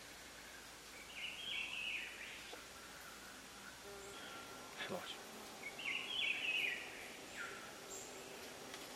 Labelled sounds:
Rufous-browed Peppershrike (Cyclarhis gujanensis)
- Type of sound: song
- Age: adult
- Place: Feliz Natal, Fazenda Bahia, Mato Grosso, Brazil
- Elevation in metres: 360
- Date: 2023-02-22 9:38
- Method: in the hand